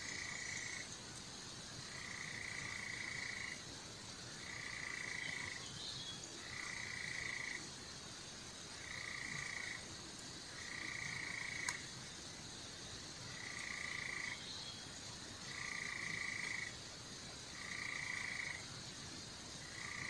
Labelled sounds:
Stiles's Tapaculo (Scytalopus stilesi)
- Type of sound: song